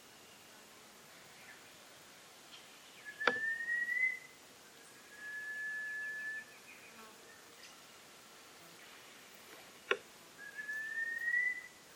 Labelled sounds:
Eastern Striolated Puffbird (Nystalus striolatus)
- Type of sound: song